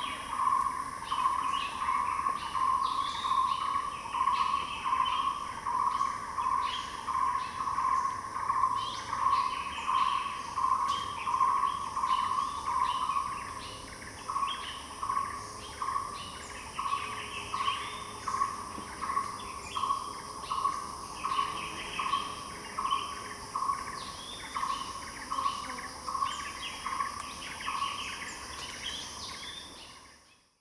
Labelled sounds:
Blue-throated Barbet (Psilopogon asiaticus)